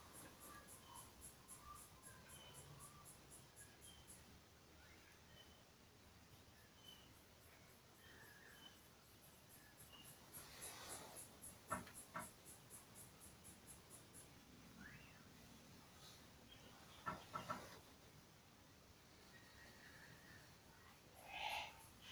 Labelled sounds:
Channel-billed Cuckoo (Scythrops novaehollandiae)